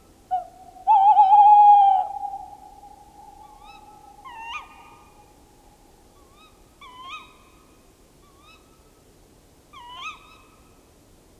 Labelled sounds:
Tawny Owl (Strix aluco)